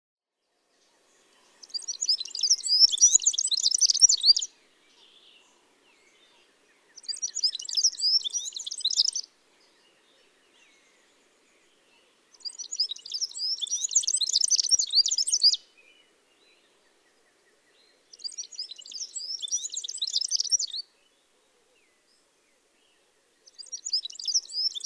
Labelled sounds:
Cape Canary (Serinus canicollis)
- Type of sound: song
- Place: Grootvaderbosch Nature reserve, Western Cape, South Africa
- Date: 2017-09-28 07:00